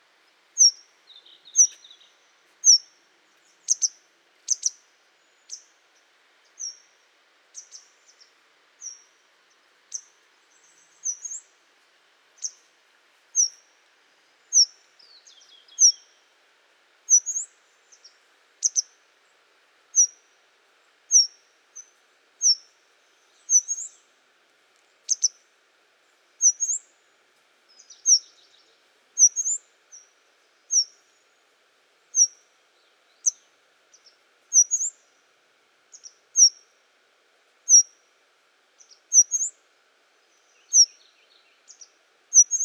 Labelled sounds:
Grey Wagtail (Motacilla cinerea)
- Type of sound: alarm call
- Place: Road to Teplie Ozera, Irkutsk Oblast, Russian Federation
- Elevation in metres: 480
- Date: 2019-06-20 05:00